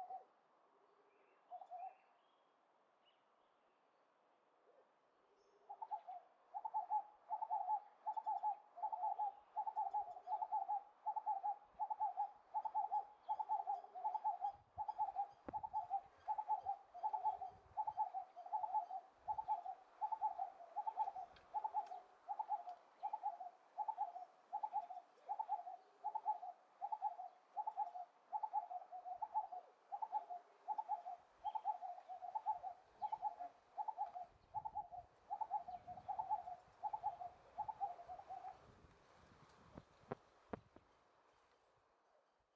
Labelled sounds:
Vinaceous Dove (Streptopelia vinacea)
- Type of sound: song